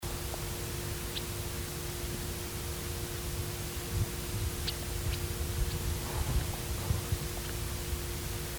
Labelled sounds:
Puna Pipit (Anthus brevirostris)
- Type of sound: flight call
- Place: Jujuy: Laguna Runtuyoc, Argentina
- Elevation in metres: 3500
- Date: 2009-03-22 12:40
- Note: Tape ref. A 82-83